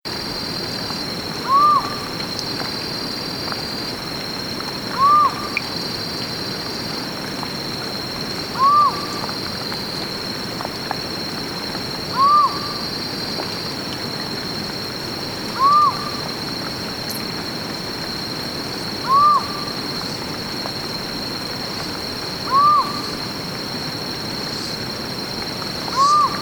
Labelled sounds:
Collared Forest Falcon (Micrastur semitorquatus)
- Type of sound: call, song
- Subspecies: semitorquatus
- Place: Miguelito Pipeline Rd., Cochabamba dept., Bolivia
- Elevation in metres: 1700
- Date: 2019-03-16 06:24
- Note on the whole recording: about 25 minutes after playback bird started to call again but closer